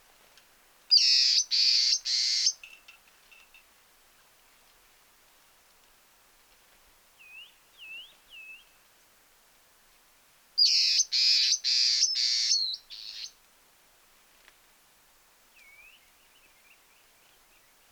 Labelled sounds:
Rufous-tailed Antbird (Drymophila genei)
- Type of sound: song